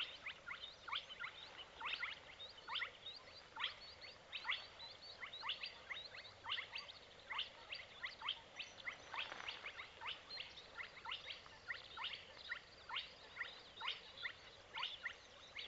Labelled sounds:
Spotted Crake (Porzana porzana)
- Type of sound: song